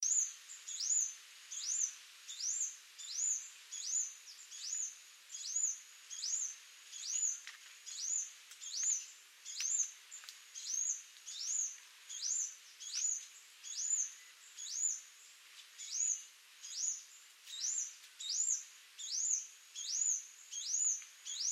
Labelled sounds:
Ruby-cheeked Sunbird (Chalcoparia singalensis)
- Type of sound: begging call
- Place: Kaeng Krachan National Park, Ban Krang, KM 15-18, Phetchaburi, Thailand
- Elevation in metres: 320
- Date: 2015-01-29 11:00